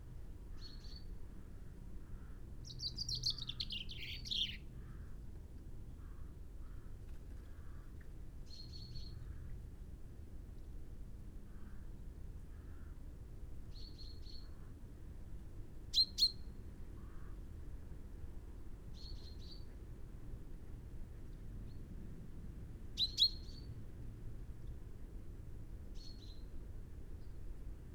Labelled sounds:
Common Chaffinch (Fringilla coelebs)
- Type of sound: call, song
- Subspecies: coelebs
- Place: Ryedale District (near West Lutton), North Yorkshire, England, United Kingdom
- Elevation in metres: 80
- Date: 2024-01-28 08:32